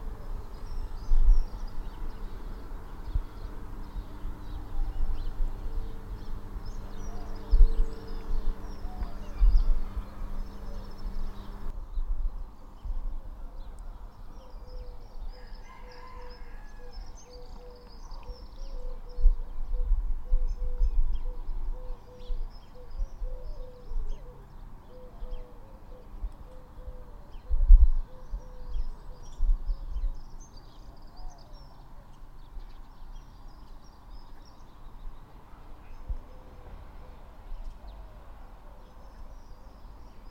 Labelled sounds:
Dunnock (Prunella modularis)
- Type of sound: song
- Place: Puilboreau, La Rochelle, Charente-Maritime, Nouvelle-Aquitaine, France
- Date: 2016-03-26 07:35
- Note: It seems there are two singing males in this yard